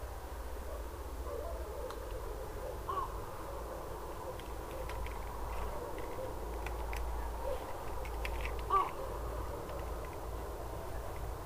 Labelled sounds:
Eurasian Bittern (Botaurus stellaris)
- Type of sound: call